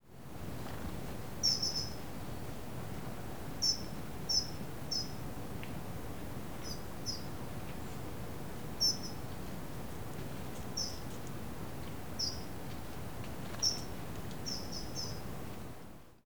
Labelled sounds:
Dunnock (Prunella modularis)
- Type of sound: call, wing sound
- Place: Bludesch (near Schnifis), Feldkirch District, Vorarlberg, Austria
- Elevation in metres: 650
- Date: 2021-11-28 09:15
- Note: ZOOM H4n Pro + NTG1 + windshield + headphones (1st time in the field) recording unmodified, bird close (~10m)